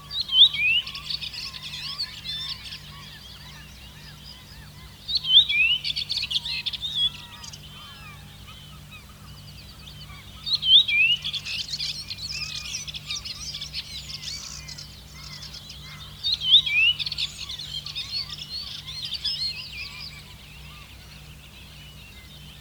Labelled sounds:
Redwing (Turdus iliacus)
- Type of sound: song